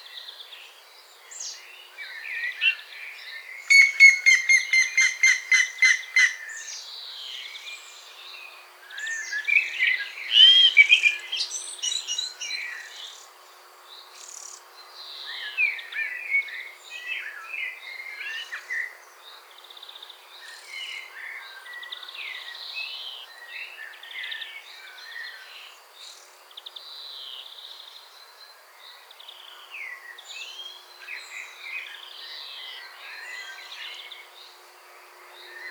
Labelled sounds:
Grey-headed Woodpecker (Picus canus)
- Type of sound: song